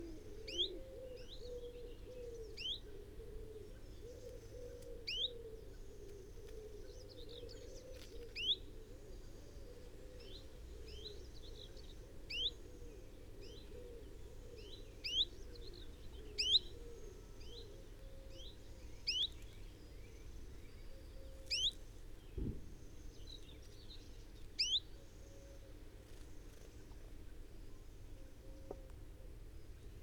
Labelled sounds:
Common Chiffchaff (Phylloscopus collybita)
- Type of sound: call
- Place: Ryedale District (near Helperthorpe), North Yorkshire, England, United Kingdom
- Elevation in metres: 80
- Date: 2016-07-17 06:09